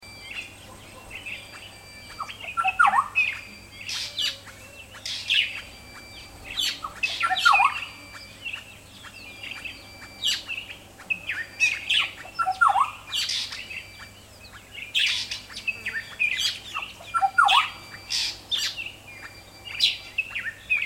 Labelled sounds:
Black-headed Oriole (Oriolus larvatus)
- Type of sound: song
- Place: Chiredzi, Masvingo Province, Zimbabwe
- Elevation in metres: 300
- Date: 2019-12-02 04:30